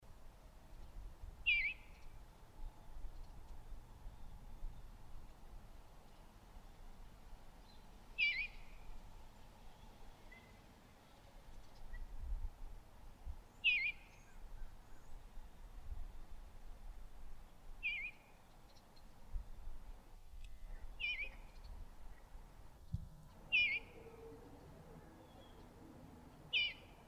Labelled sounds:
Eastern Bluebird (Sialia sialis)
- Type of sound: call
- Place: Michigan, Kensington Metropark, United States
- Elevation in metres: 280
- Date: 2015-11-04 12:00
- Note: Turalee call, Noise reduction